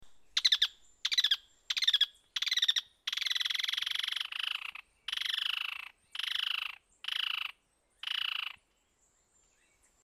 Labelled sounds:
Ash-colored Tapaculo (Myornis senilis)
- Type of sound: call
- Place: Rio Blanco, Colombia